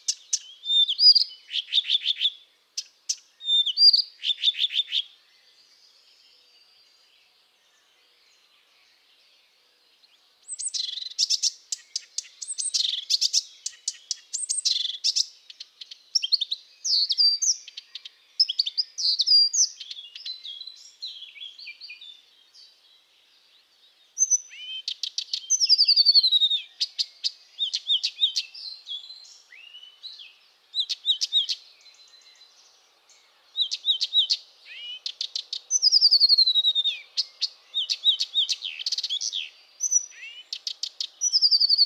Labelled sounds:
Blyth's Reed Warbler (Acrocephalus dumetorum)
- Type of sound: song